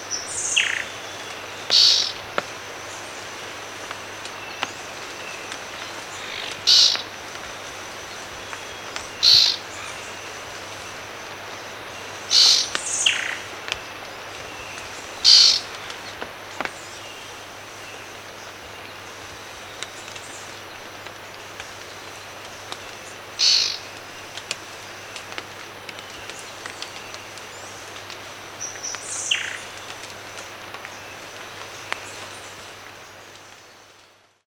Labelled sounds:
Bay Wren (Cantorchilus nigricapillus)
- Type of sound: alarm call